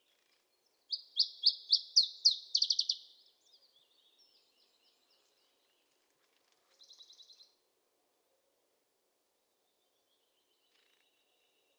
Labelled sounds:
Iberian Chiffchaff (Phylloscopus ibericus)
- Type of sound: song
- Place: Fontainebleau, Seine-et-Marne, Île-de-France, France
- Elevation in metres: 130
- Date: 2020-05-12 06:00